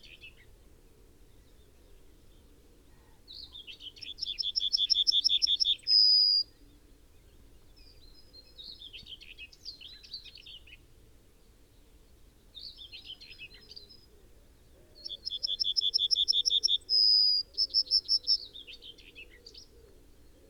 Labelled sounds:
Yellowhammer (Emberiza citrinella)
- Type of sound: song